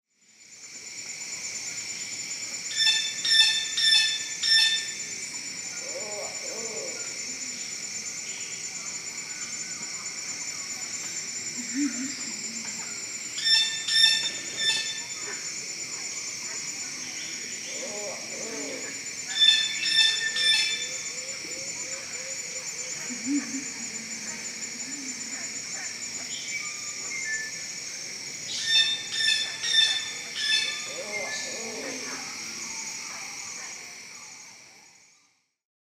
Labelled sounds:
Spangled Drongo (Dicrurus bracteatus)
- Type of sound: call
- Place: near Malagufuk, Klasow Valley, Sorong, Papua Barat, Indonesia
- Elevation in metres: 100
- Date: 2019-08-17 08:30